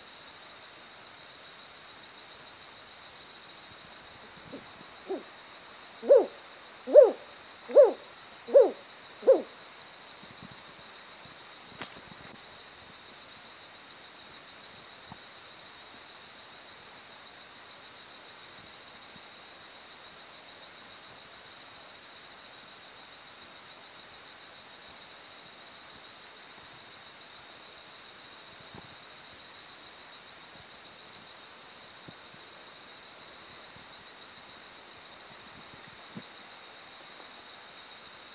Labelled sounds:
Mottled Owl (Strix virgata)
- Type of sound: song